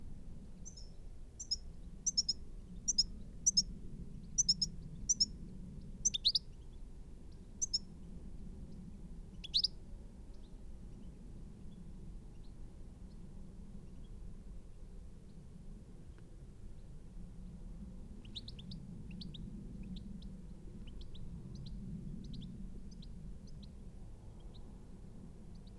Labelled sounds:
European Goldfinch (Carduelis carduelis)
- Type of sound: call, flight call
- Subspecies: britannica
- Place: Ryedale District (near West Lutton), North Yorkshire, England, United Kingdom
- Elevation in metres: 120
- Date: 2016-08-15 07:14
- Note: Goldfinch calls ... not filtered ... parabolic ... background noise